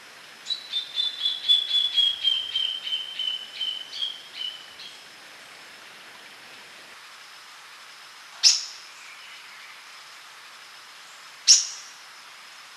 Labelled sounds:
Black-tailed Leaftosser (Sclerurus caudacutus)